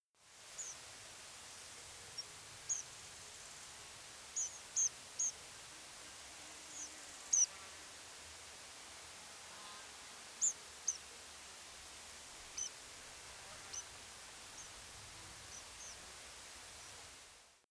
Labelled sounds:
Tree Pipit (Anthus trivialis)
- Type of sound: flight call
- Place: Trizac, Cantal, Auvergne-Rhône-Alpes, France
- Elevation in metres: 1300
- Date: 2017-08-28 13:40